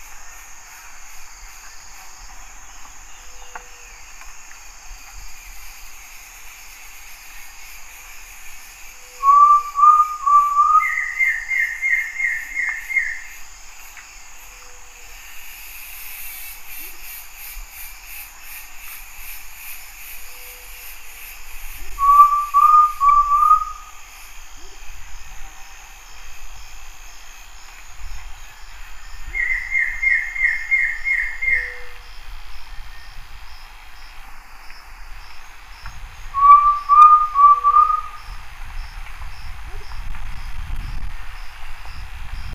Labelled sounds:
Undulated Tinamou (Crypturellus undulatus)
- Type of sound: song